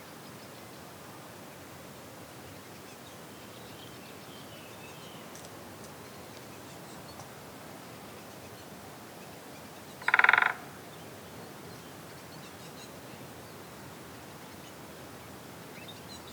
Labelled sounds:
Great Spotted Woodpecker (Dendrocopos major)
- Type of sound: drumming